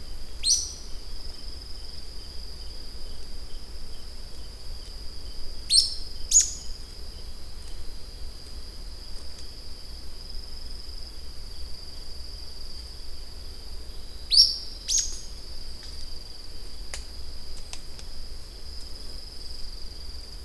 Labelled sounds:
Olivaceous Woodcreeper (Sittasomus griseicapillus)
- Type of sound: call